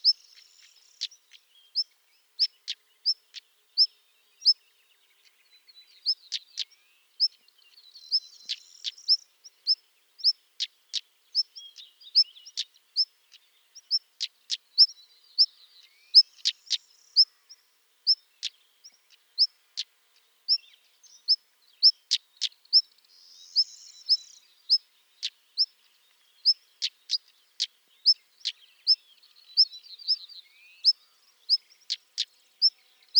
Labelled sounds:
European Stonechat (Saxicola rubicola)